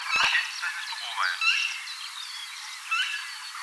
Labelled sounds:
Western Marsh Harrier (Circus aeruginosus)
- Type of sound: call
- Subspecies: aeruginosus
- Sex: female
- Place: Saalekreis (near Schkopau), Sachsen-Anhalt, Germany
- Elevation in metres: 80
- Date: 2016-04-03 18:00
- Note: calls of a female near presumed nest site